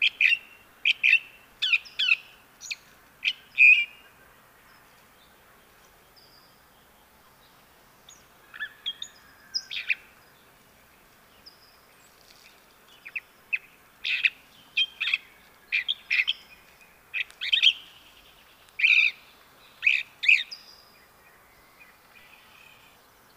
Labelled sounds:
California Thrasher (Toxostoma redivivum)
- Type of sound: song